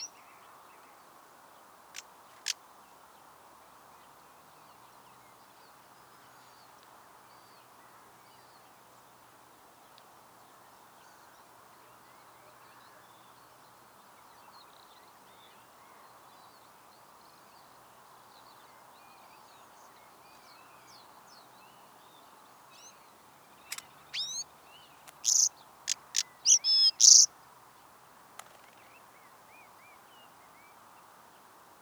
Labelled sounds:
European Stonechat (Saxicola rubicola)